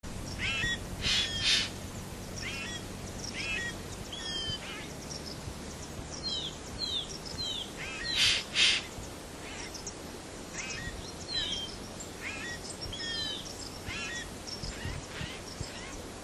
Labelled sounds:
White-collared Jay (Cyanolyca viridicyanus)
- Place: Pillahuata, Manu Road, Peru
- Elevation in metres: 2640
- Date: 2006-04-27 8:45